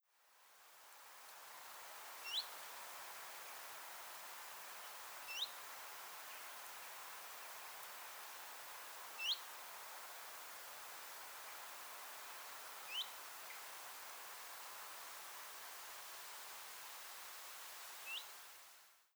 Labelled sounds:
Willow Warbler (Phylloscopus trochilus)
- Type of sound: call
- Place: Sentina Natural Regional Reserve, San Benedetto del Tronto, AP, Italy
- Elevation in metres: 0
- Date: 2017-09-26 18:30
- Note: On passage, calling from a bramble